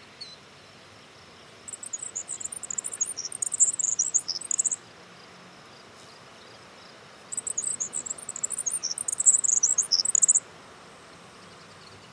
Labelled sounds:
Grasshopper Sparrow (Ammodramus savannarum)
- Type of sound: call